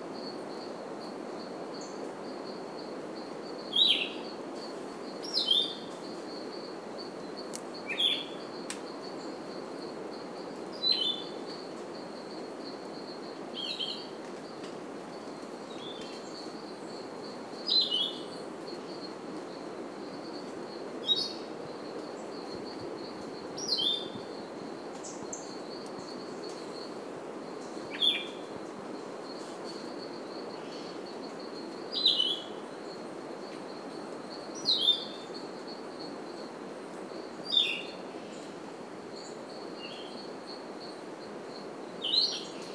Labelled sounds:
Andean Solitaire (Myadestes ralloides)
- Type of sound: song